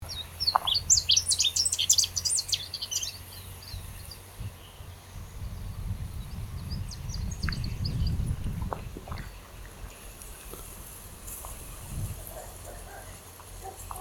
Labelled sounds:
Chestnut-throated Seedeater (Sporophila telasco)
- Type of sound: song
- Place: Colibri Trail, Rio Ayampe Reserve, Manabí Province, Ecuador
- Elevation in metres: 30
- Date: 2022-03-01 08:30